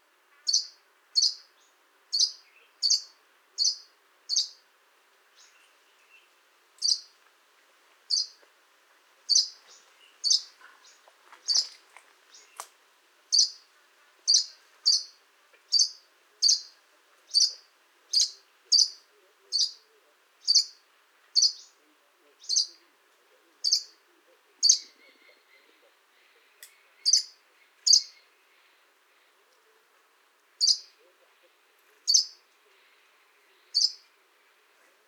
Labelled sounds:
Alström's Warbler (Phylloscopus soror)
- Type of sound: call